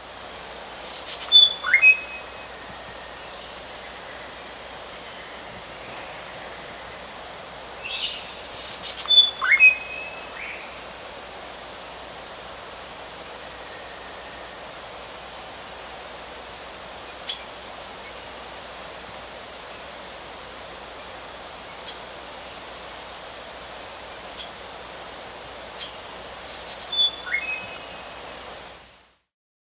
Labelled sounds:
White-bellied Thicket Fantail (Rhipidura leucothorax)
- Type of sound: song